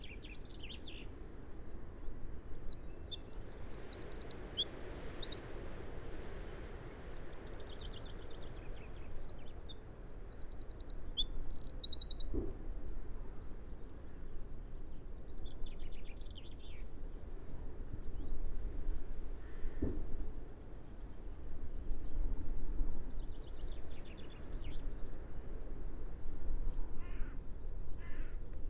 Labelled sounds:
Eurasian Wren (Troglodytes troglodytes)
- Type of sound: song
- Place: Ryedale District (near West Lutton), North Yorkshire, England, United Kingdom
- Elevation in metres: 100
- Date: 2017-03-14 06:54